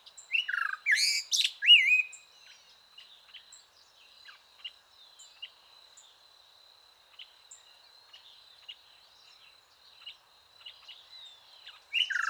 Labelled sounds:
Blue Mockingbird (Melanotis caerulescens)
- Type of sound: imitation, song
- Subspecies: caerulescens
- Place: MEX OAX MONTE ALBAN, Mexico
- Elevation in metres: 1800
- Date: 2022-07-05 07:54